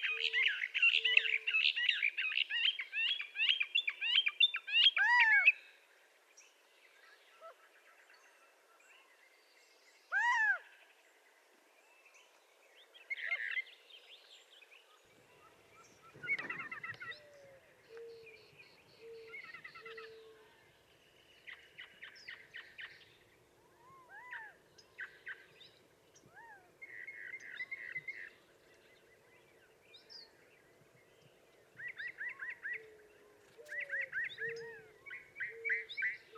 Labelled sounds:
Northern Mockingbird (Mimus polyglottos)
- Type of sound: song